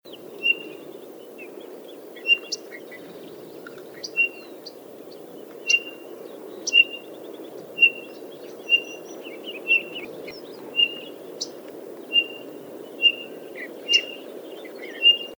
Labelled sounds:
Townsend's Solitaire (Myadestes townsendi)
- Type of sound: call
- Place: Modoc National Forest, Siskiyou County, California, United States
- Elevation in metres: 2100
- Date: 2015-04-21 09:44